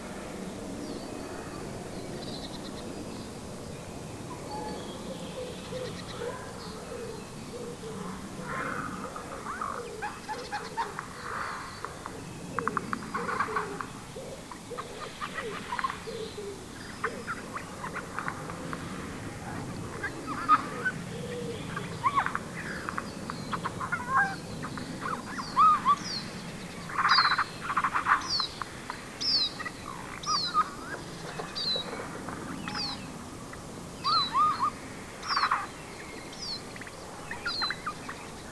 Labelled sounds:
Eurasian Jay (Garrulus glandarius)